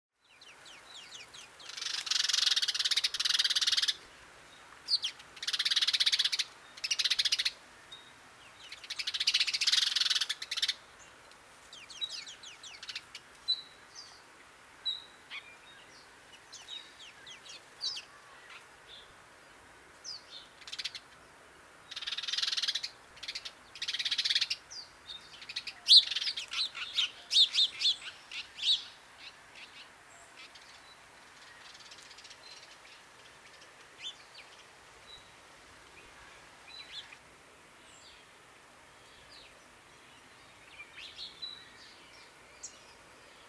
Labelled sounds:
House Sparrow (Passer domesticus)
- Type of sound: call
- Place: Salton Sea NWR headquarters, California, United States
- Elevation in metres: -70
- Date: 2020-05-15 11:31
- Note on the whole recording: many hidden in tree